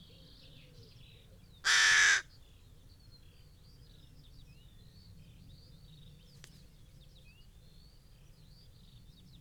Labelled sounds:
Carrion Crow (Corvus corone)
- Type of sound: call
- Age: juvenile
- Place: Ryedale District (near Helperthorpe), North Yorkshire, England, United Kingdom
- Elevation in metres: 90
- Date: 2015-06-20 06:30
- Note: Fledgling crow call ... not filtered ... parabolic